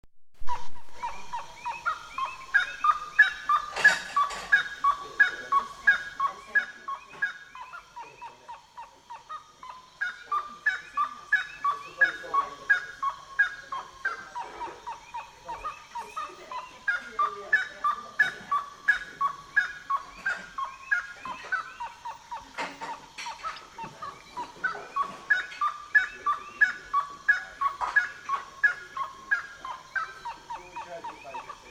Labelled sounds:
Grey-cowled Wood Rail (Aramides cajaneus)
- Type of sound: call
- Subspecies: cajaneus
- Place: Yarina Lodge, Rio Napo, Orellana, Ecuador
- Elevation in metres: 320
- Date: 2017-01-18 06:00
- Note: Natural recording. Bird calling from forest near lodge at first light